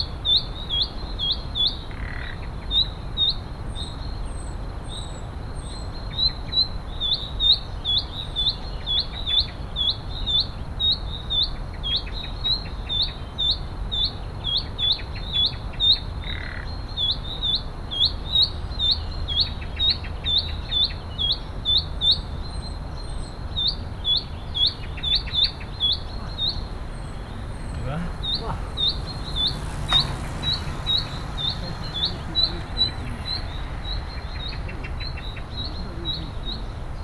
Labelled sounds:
Common Nightingale (Luscinia megarhynchos)